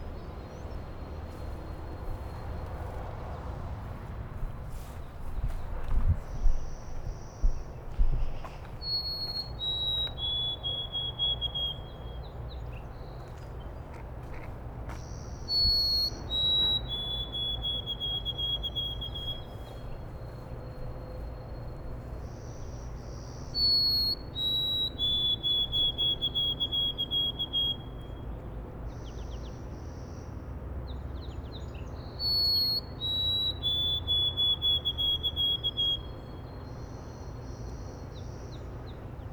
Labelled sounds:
White-throated Sparrow (Zonotrichia albicollis)
- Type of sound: song